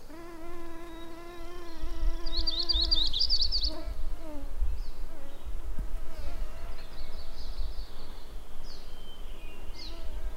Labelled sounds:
Audubon's Warbler (Setophaga auduboni)
- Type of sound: song